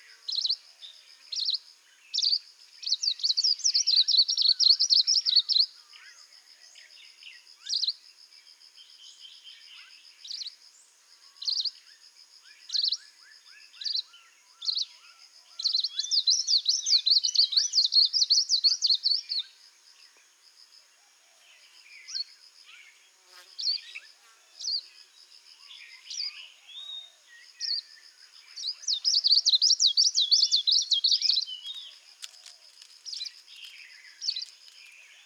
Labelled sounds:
Two-barred Warbler (Phylloscopus plumbeitarsus)